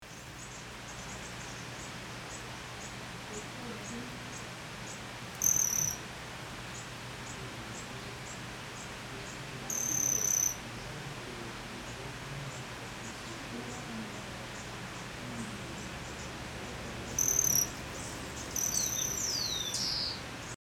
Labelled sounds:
Orange-throated Sunangel (Heliangelus mavors)
- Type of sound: call
- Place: Finca La Huerfana, Tachira State - Venezuela, Venezuela
- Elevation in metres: 2200
- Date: 2014-05-15 07:00
- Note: bird calling in the garden of Posada Finca La Huerfana